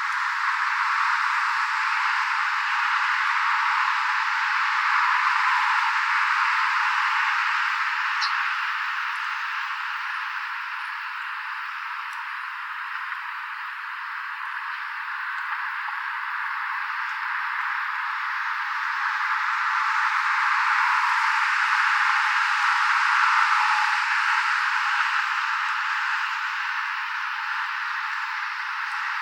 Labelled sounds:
Yellowhammer (Emberiza citrinella)